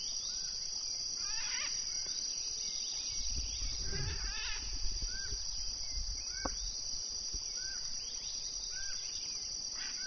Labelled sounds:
Military Macaw (Ara militaris)
- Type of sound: call